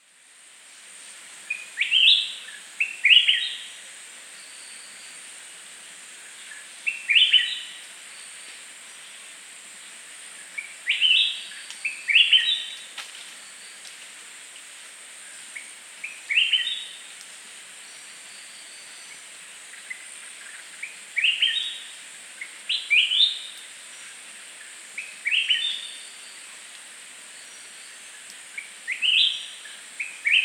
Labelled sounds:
Black-crested Bulbul (Rubigula flaviventris)
- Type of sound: song
- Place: Huai Kha Khaeng Wildlife Sanctuary, Nakhon Sawan, Thailand
- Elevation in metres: 220
- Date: 2014-12-06 09:30